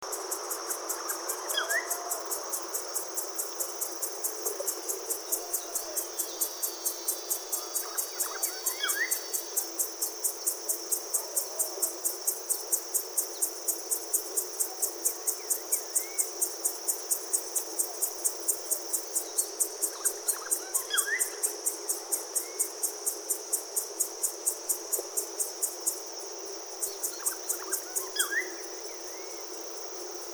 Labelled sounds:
Golden-winged Cacique (Cacicus chrysopterus)
- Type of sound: song
- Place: Imbaú, Paraná, Brazil
- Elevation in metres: 900
- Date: 2017-03-16 07:00
- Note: FCF2029 - Fonoteca Casa da Floresta